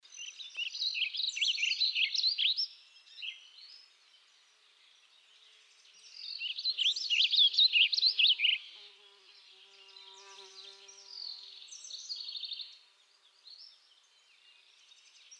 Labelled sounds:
Warbling Vireo (Vireo gilvus)
- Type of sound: song
- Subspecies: brewsteri
- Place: Arcadia Campground, Pinalenos, Graham County, Arizona, United States
- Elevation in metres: 2000
- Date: 2015-06-03 06:14
- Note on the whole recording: Individual No 4 recorded today, 2nd recording of it